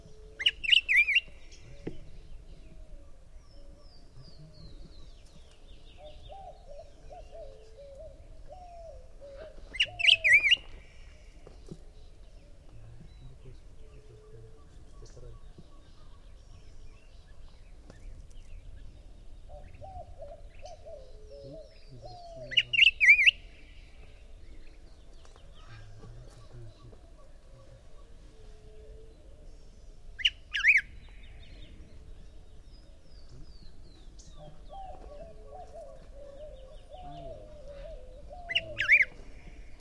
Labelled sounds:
Yellow Grosbeak (Pheucticus chrysopeplus)
- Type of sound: song
- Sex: male
- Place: canyon del sabino Santa María Tecomavaca, Santa María Tecomavaca, Oaxaca, Mexico
- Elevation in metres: 650
- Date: 2016-05-22 10:00